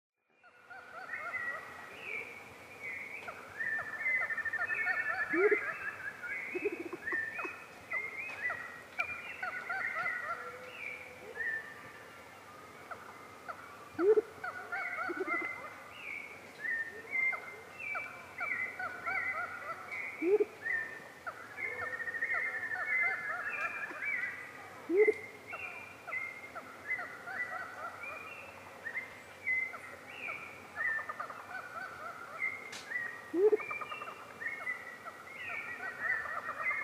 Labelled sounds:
Amazonian Motmot (Momotus momota)
- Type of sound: call, song
- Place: Estrada da Mineradora Sinop, Mato Grosso, Brazil
- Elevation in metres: 320
- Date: 2016-07-31 05:30